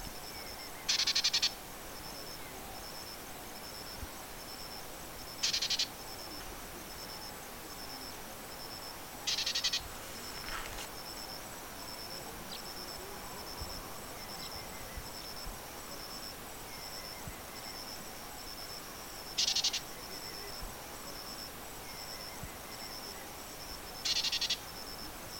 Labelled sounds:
Marshall's Iora (Aegithina nigrolutea)
- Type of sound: call
- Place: Tal, Kutch, Gujarat, India
- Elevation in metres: 100
- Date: 2012-02-18 19:00
- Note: One on rocky hills with acacias at edge of plain, at dusk